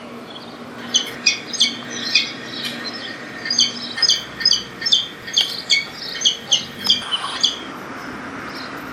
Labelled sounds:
Peregrine Falcon (Falco peregrinus)
- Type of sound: song
- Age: adult
- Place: Palmeiras de Goiás, Palmeiras de Goiás, Goiás, Brazil
- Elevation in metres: 600
- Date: 2021-11-26 8:53